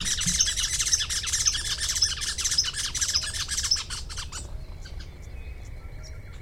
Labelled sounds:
Stripe-headed Sparrow (Peucaea ruficauda)
- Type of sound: song
- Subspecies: ruficauda
- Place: CAmino a los limones Tlayecac Morelos, Mexico
- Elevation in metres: 1400
- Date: 2016-07-13 10:00
- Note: WILDTRONICS MONO AMPLIFIED DR05 TRIPOD